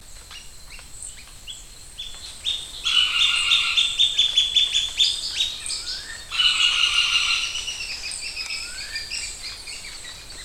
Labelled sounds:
Lesser Woodcreeper (Xiphorhynchus fuscus)
- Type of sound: ID certainty 90%. (Archiv. tape 321 side A track 25 seq. A)